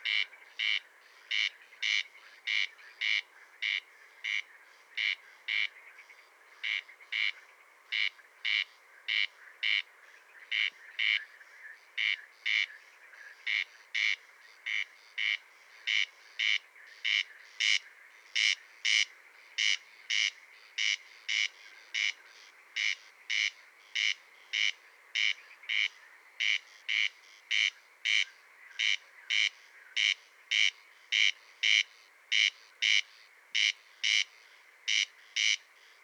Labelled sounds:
Corn Crake (Crex crex)
- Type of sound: song